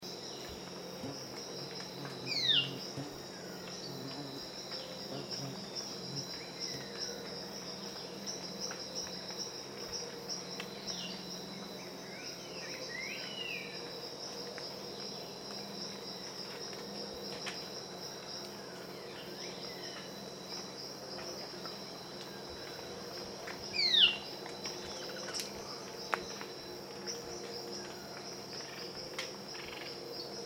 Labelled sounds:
Band-tailed Manakin (Pipra fasciicauda)
- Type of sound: call
- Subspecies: scarlatina
- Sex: male
- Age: adult
- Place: Parauapebas, Para, Brazil
- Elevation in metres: 440
- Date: 2020-02-29 07:00